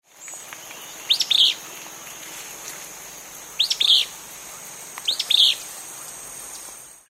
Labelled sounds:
Willow Flycatcher (Empidonax traillii)
- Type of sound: call
- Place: Sendero Ecológico Guásimo, La Virginia, Risaralda, Colombia
- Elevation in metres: 1000
- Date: 2019-10-24 17:00